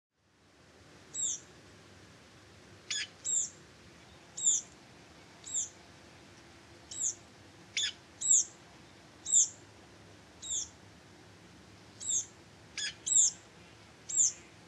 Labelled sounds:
Tree Pipit (Anthus trivialis)
- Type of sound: begging call, call
- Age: juvenile
- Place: Kåddis, Umeå, Västerbottens län, Sweden
- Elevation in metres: 60
- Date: 2023-07-23 16:00
- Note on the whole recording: SNR 43dB (ISO/ITU). Nesting site